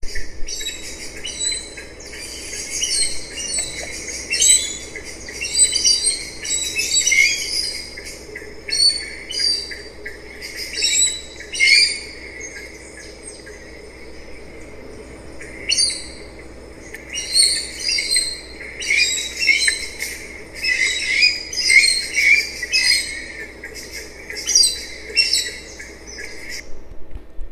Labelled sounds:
Chestnut-eared Aracari (Pteroglossus castanotis)
- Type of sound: alarm call
- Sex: female, male
- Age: adult
- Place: Goiânia, Goiânia, Goiás, Brazil
- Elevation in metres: 750
- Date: 2022-04-12 08:00